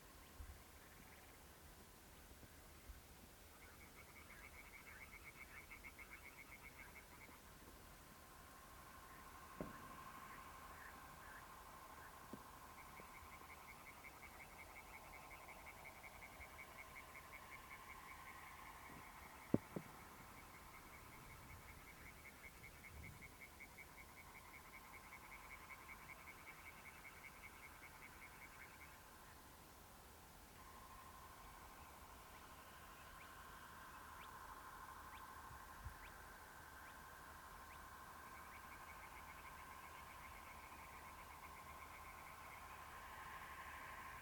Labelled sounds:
Spotted Crake (Porzana porzana)
- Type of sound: song